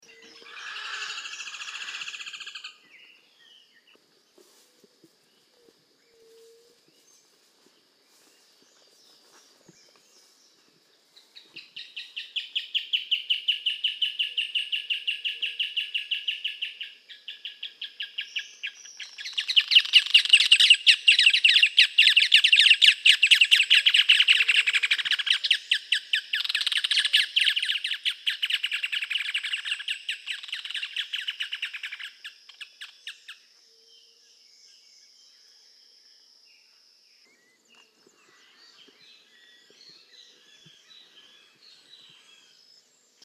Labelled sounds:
Grey-crested Cacholote (Pseudoseisura unirufa)
- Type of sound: call, duet, song
- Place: Barba Azul Nature Reserve, Beni, Bolivia
- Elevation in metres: 150
- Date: 2021-11-16 16:11